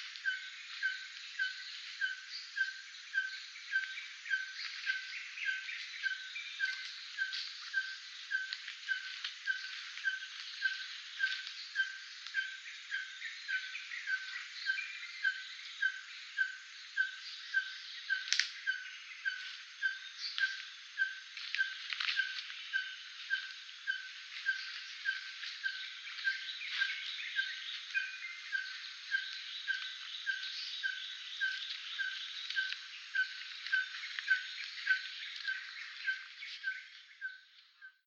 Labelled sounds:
Chestnut Wattle-eye (Platysteira castanea)
- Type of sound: song